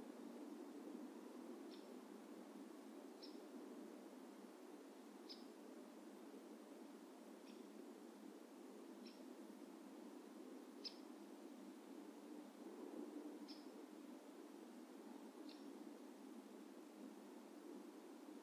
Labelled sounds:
Great Spotted Woodpecker (Dendrocopos major)
- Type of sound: alarm call